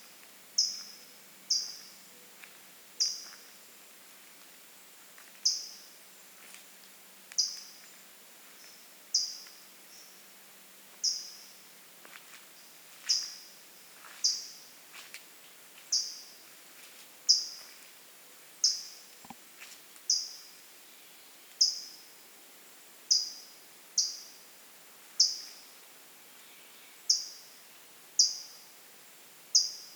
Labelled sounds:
Hooded Warbler (Setophaga citrina)
- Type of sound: call